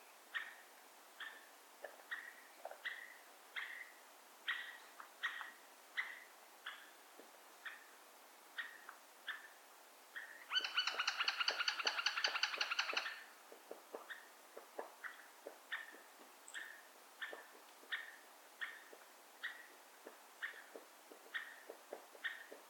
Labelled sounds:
White-backed Woodpecker (Dendrocopos leucotos)